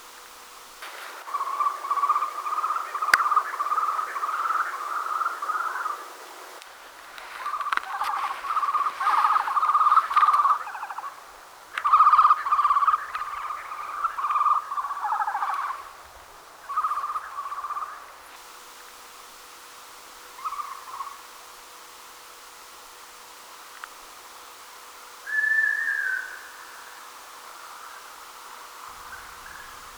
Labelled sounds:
Northern Hawk-Owl (Surnia ulula)
- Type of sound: alarm call, call, subsong
- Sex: female, male
- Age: adult
- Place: Straumsbukta, Tromsø, Troms og Finnmark fylke, Norway
- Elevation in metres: 15
- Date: 2023-01-18 03:00
- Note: Pair in breeding habitat. -2C and Aurora borealis